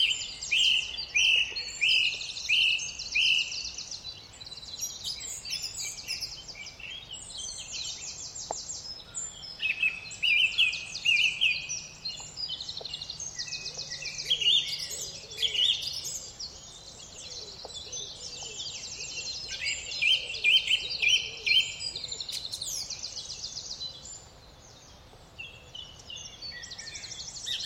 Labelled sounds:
Song Thrush (Turdus philomelos)
- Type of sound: song